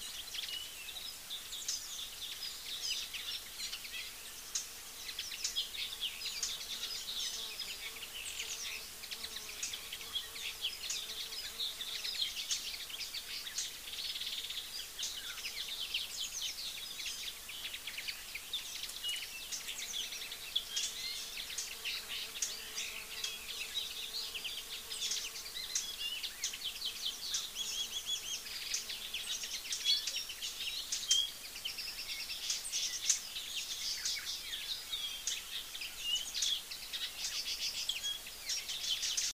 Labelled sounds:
Common Linnet (Linaria cannabina)